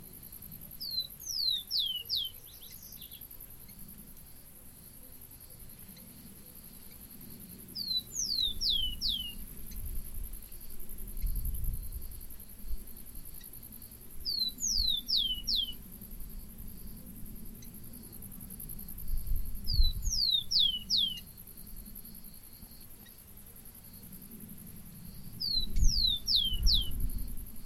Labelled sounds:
Rufous-collared Sparrow (Zonotrichia capensis)
- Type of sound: song
- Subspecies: subtorquata
- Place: Parque Municipal Montanhas de Teresópolis, Rio de Janeiro, Brazil
- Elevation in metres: 1100
- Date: 2016-01-04 15:30
- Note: Pedra da Tartaruga trail